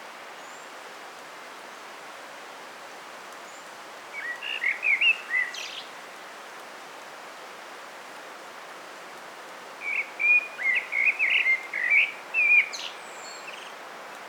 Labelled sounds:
Common Blackbird (Turdus merula)
- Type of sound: song